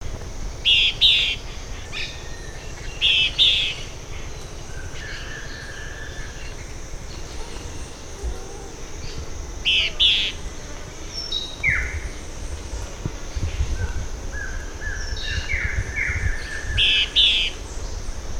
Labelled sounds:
Fuscous Flycatcher (Cnemotriccus fuscatus)
- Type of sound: call
- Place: São Sebastião do Uatumã, Amazonas, Brazil
- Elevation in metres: 10
- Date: 2017-02-28 08:00